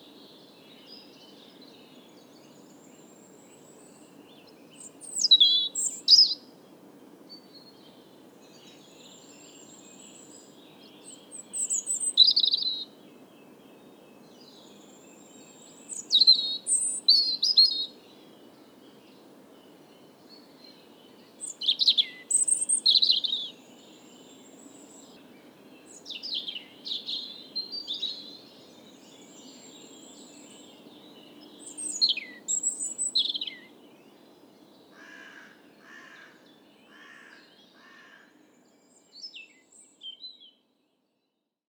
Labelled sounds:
European Robin (Erithacus rubecula)
- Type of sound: song